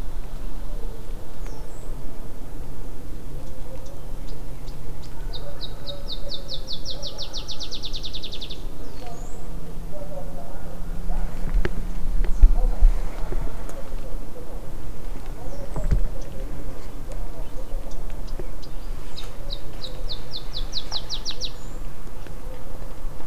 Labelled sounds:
Black-crested Warbler (Myiothlypis nigrocristata)
- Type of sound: song